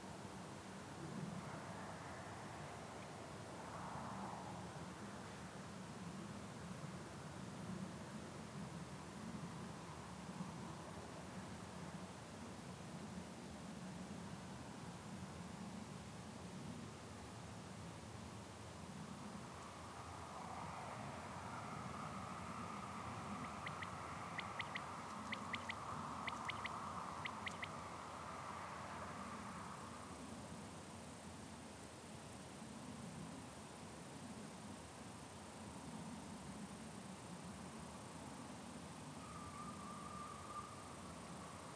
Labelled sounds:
Common Quail (Coturnix coturnix)
- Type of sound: song